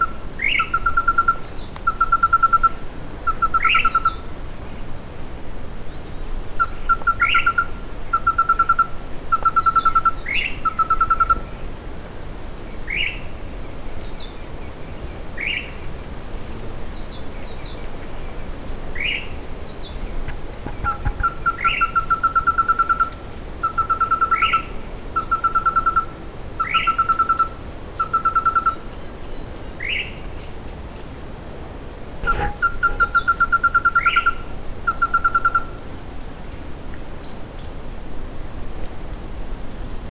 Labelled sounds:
Green Tinkerbird (Pogoniulus simplex)
- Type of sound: song